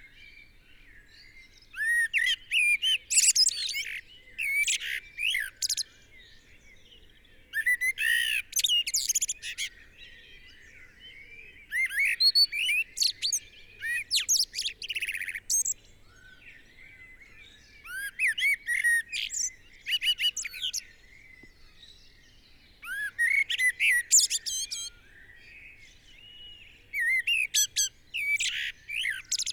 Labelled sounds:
Common Blackbird (Turdus merula)
- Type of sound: song